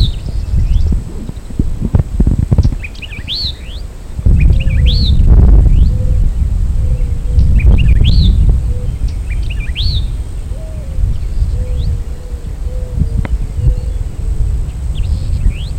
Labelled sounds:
White-eyed Vireo (Vireo griseus)
- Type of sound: song